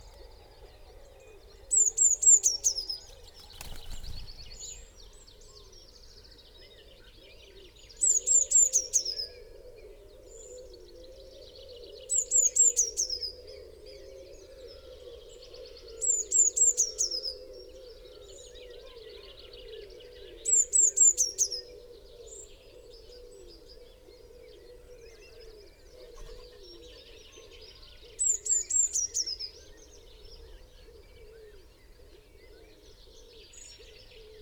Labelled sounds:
Eurasian Blue Tit (Cyanistes caeruleus)
- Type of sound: call
- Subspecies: obscurus
- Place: Great Britain (near Helperthorpe), North Yorkshire, England, United Kingdom
- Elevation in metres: 80
- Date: 2019-03-23 05:57
- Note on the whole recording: Blue tit call ... not filtered ... lavalier mics clipped to hedgerow ... background noise ... taken from extended recording